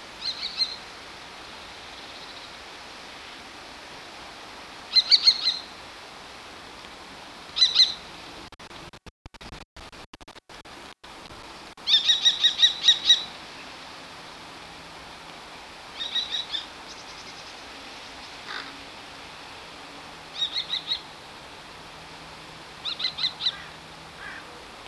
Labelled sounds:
Common Kestrel (Falco tinnunculus)
- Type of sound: call